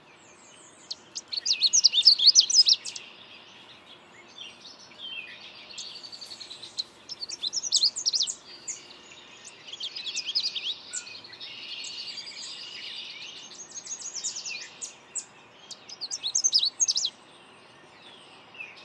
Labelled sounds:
Canada Warbler (Cardellina canadensis)
- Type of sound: song
- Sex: male
- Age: adult
- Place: Mine Falls, Nashua, Hillsborough County, New Hampshire, United States
- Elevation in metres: 50
- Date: 2021-05-15 05:30